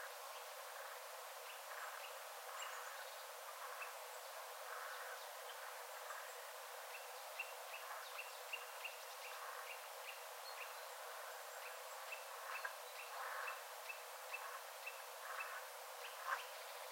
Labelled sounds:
Eurasian Jay (Garrulus glandarius)
- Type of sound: subsong